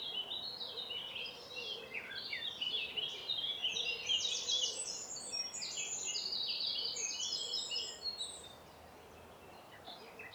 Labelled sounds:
Garden Warbler (Sylvia borin)
- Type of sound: song